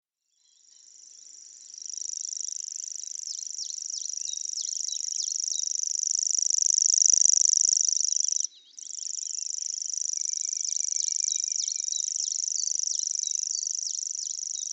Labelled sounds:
Common Grasshopper Warbler (Locustella naevia)
- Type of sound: song
- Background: Nachtegaal)
- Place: Zwinbosjes, Knokke-Heist, West-Vlaanderen, Belgium
- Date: 2007-04-21 07:00